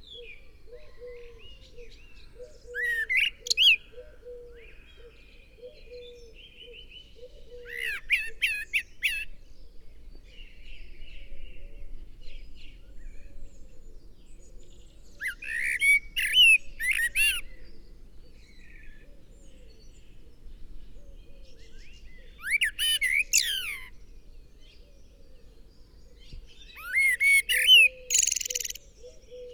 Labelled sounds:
Common Blackbird (Turdus merula)
- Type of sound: song